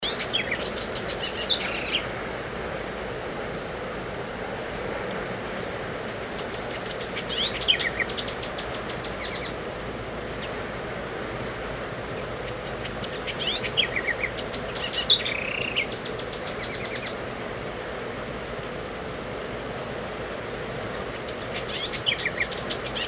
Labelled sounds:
House Wren (Troglodytes aedon)
- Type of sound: song
- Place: La Amistad Lodge, San Vito de Coto Brus, Puntarenas, Costa Rica
- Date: 2008-12-06 8:00